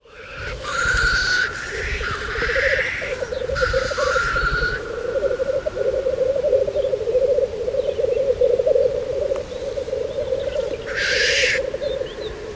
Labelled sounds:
Black Grouse (Lyrurus tetrix)
- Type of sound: song
- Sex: male
- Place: Salens NR, Sundsvall, Västernorrlands län, Sweden
- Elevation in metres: 20
- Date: 2021-05-02 03:00